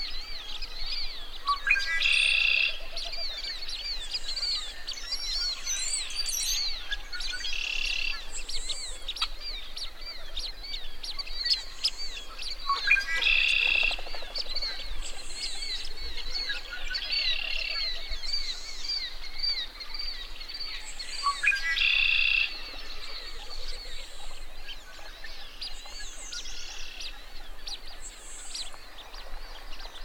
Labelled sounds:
Blåvingeand (Anas discors)
- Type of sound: call